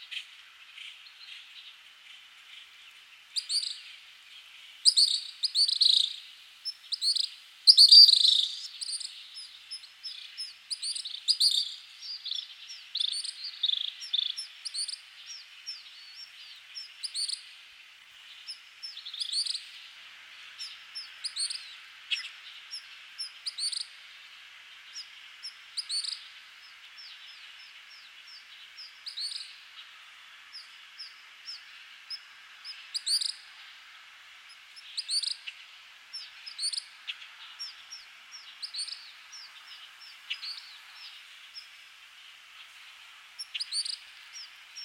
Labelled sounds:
Grey Kingbird (Tyrannus dominicensis)
- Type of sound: call